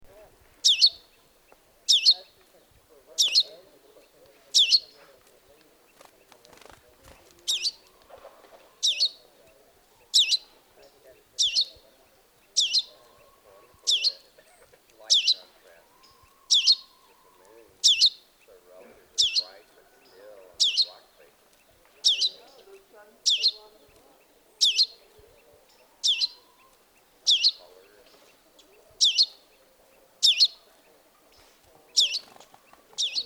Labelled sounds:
Painted Whitestart (Myioborus pictus)
- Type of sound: call
- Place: Rancho Santa Barbara, Sonora, Mexico
- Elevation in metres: 1300
- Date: 2013-12-15 17:00
- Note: Calling from oak woodland